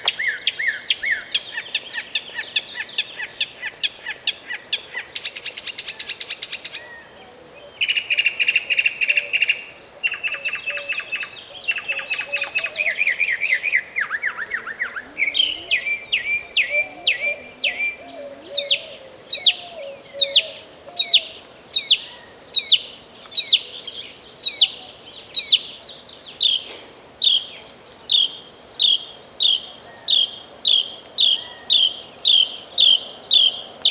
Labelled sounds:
Northern Mockingbird (Mimus polyglottos)
- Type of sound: song